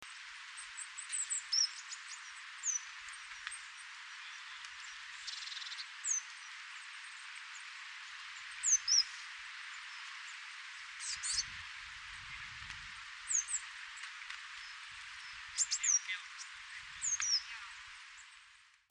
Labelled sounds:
Coal Tit (Periparus ater)
- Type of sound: call
- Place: Porkkalanniemi, Kirkkonummi, Uusimaa, Finland
- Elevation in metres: 10
- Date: 2015-09-27 13:23